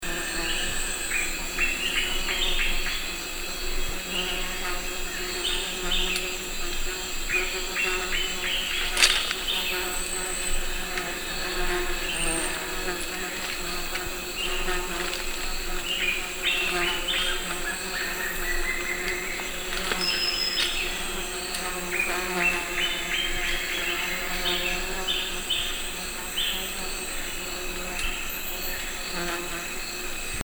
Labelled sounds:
Black Antbird (Cercomacroides serva)
- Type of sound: song
- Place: Porto Velho, Rondônia, Brazil
- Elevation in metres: 120
- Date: 2015-10-26 06:00